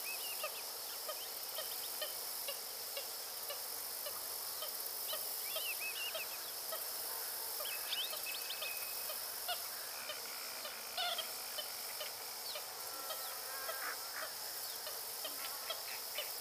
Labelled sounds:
Purple Gallinule (Porphyrio martinica)
- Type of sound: call